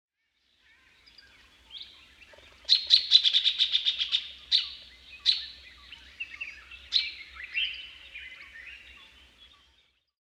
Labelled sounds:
Black-backed Puffback (Dryoscopus cubla)
- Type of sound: call
- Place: Makhado Local Municipality (near Louis Trichardt), Vhembe District Municipality, Limpopo, South Africa
- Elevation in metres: 1100
- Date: 2023-09-03 07:30